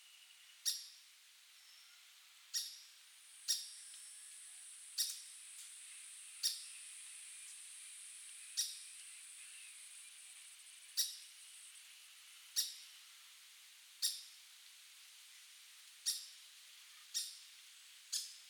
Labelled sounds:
Streaked Flycatcher (Myiodynastes maculatus)
- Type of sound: call